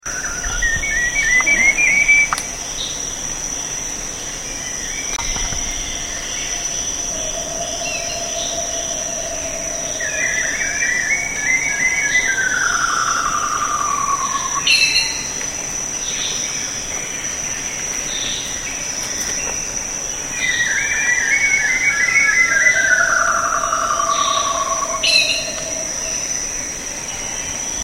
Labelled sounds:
White-browed Shama (Copsychus luzoniensis)
- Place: Mount Makiling, Luzon, Philippines
- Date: 2009-04-18 09:00